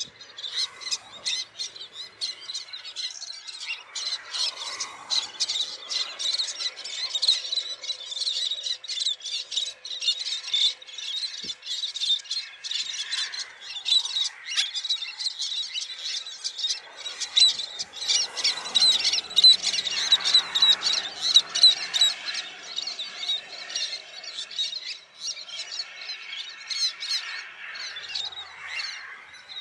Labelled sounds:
Least Tern (Sternula antillarum)
- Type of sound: call